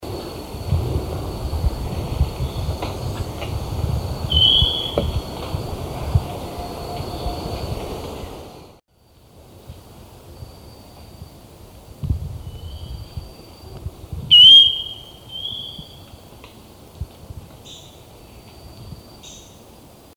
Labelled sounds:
Grey-tailed Piha (Snowornis subalaris)
- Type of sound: call
- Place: Morona-Santiago: w-slope Cord. de Cutucú, Ecuador
- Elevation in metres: 1340
- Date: 2002-08-25 08:00